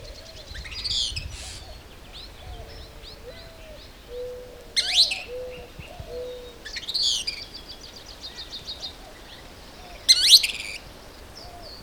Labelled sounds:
Thick-billed Kingbird (Tyrannus crassirostris)